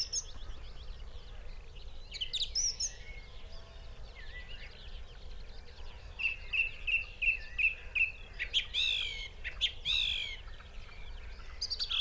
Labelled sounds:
Song Thrush (Turdus philomelos)
- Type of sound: song